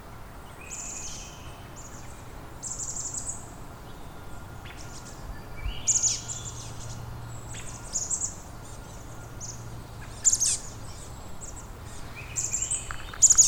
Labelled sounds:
Chestnut-backed Chickadee (Poecile rufescens)
- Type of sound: call